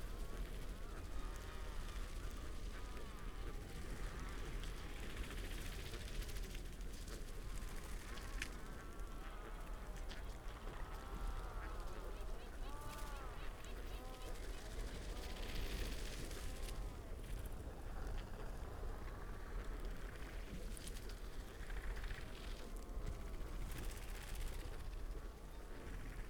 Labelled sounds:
Atlantic Puffin (Fratercula arctica)
- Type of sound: call